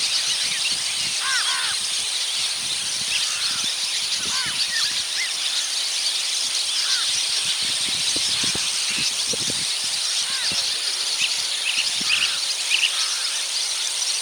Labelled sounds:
Barn Swallow (Hirundo rustica)
- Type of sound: call